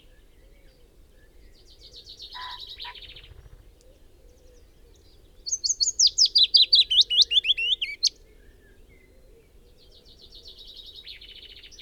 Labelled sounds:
Willow Warbler (Phylloscopus trochilus)
- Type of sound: song